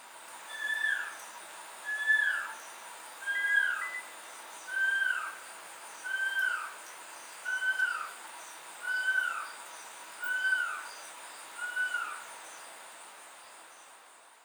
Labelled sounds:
Pearl-spotted Owlet (Glaucidium perlatum)
- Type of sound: song
- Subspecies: perlatum
- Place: Le Firdou, Kolda, Casamance, Senegal
- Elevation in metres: 10
- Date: 2017-05-19 00:15
- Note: Missed out on first 3-4 notes of song